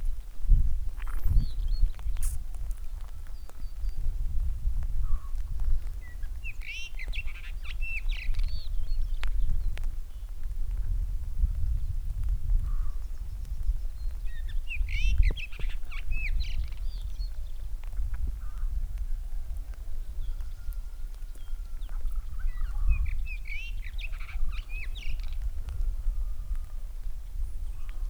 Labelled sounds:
Common Rock Thrush (Monticola saxatilis)
- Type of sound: call